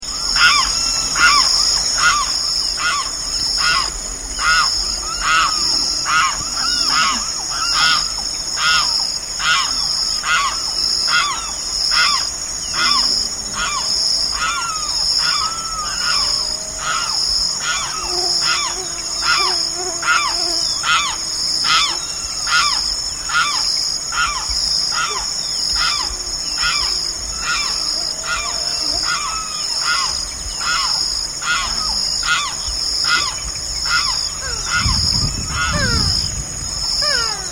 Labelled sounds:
Limpkin (Aramus guarauna)
- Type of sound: call
- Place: Near Trinidad, along the road to Santa Cruz, Beni, Bolivia
- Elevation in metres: 125
- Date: 1997-02-20 6:00